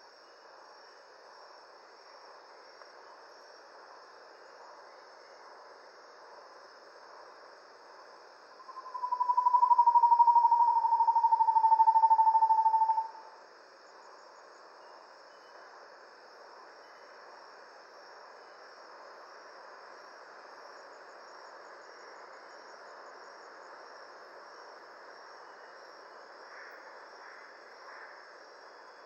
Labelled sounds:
Foothill Screech Owl (Megascops roraimae)
- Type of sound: song